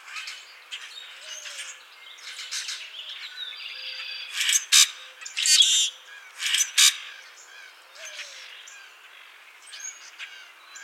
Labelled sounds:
Common Grackle (Quiscalus quiscula)